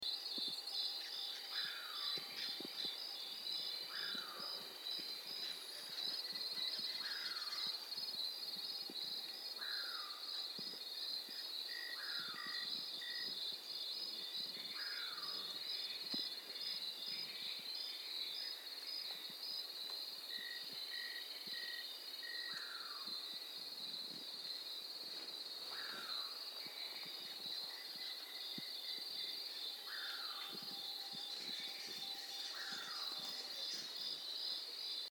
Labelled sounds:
Ocellated Poorwill (Nyctiphrynus ocellatus)
- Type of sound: song
- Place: Ridge about 40-50km from Atalaya by road., Peru
- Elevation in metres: 1100
- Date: 2013-09-25 17:59
- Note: Off to Atalaya! High-pass filtered 300Hz, volume up, intervals shortened, coordinates exact